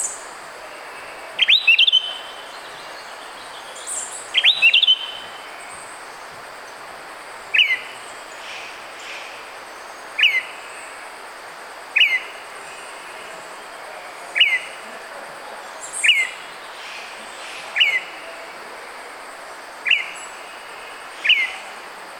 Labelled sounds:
Grey-breasted Wood Wren (Henicorhina leucophrys)